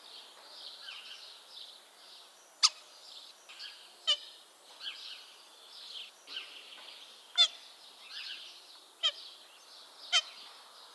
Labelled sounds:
Common Starling (Sturnus vulgaris)